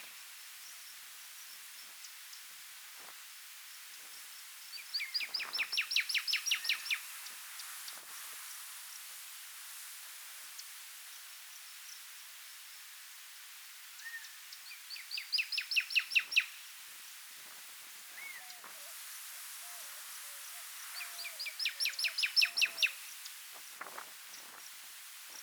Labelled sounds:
Pyrrhuloxia (Cardinalis sinuatus)
- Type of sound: song